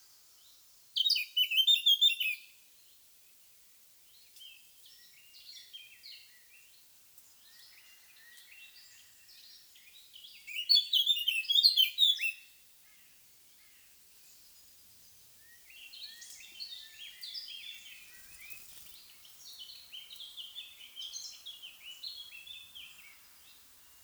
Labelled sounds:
Eurasian Blackcap (Sylvia atricapilla)
- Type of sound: song
- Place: Galez, Hautes-Pyrénées, Occitanie, France
- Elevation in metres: 480
- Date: 2021-05-12 08:52